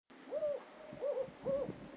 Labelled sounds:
Desert Owl (Strix hadorami)
- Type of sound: song
- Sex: male
- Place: Qesm Sharm Ash Sheikh, South Sinai, Egypt
- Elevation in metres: 1700
- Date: 2002-09-01 21:30